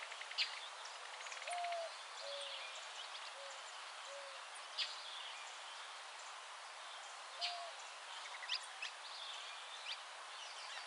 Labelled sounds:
Tawny-shouldered Blackbird (Agelaius humeralis)
- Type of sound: call